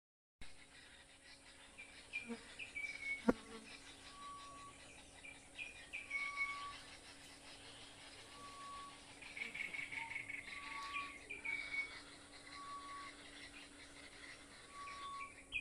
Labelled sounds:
Puvel's Illadopsis (Illadopsis puveli)
- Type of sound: song
- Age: adult
- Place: Soya, Mamou Prefecture, Mamou, Guinea
- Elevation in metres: 750
- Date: 2023-02-19 09:00